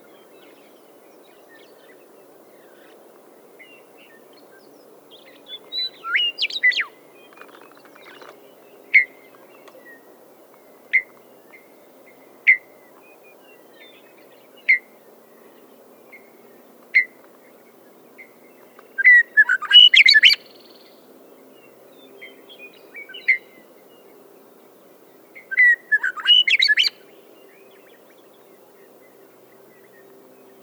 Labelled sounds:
Western Meadowlark (Sturnella neglecta)